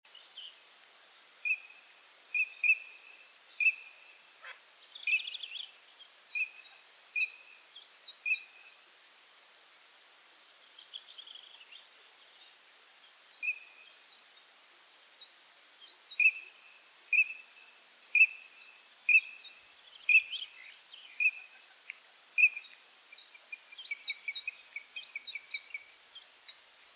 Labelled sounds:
Eurasian Teal (Anas crecca)
- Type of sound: call
- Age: adult
- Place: Lierne, Trøndelag, Norway
- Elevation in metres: 340
- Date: 2019-04-23 13:00
- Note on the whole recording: Mostly male vocalisations, at the end some female